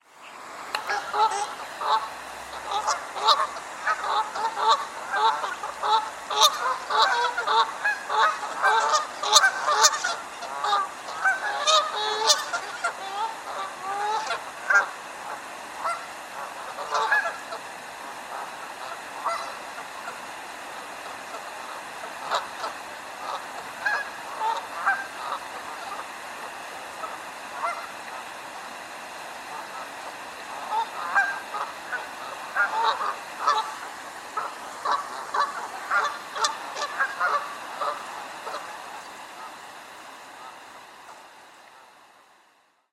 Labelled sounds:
Canada Goose (Branta canadensis)
- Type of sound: call, flock
- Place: Genneper Parken, Eindhoven, Noord-Brabant, Netherlands
- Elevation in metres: 20
- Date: 2023-01-19 09:39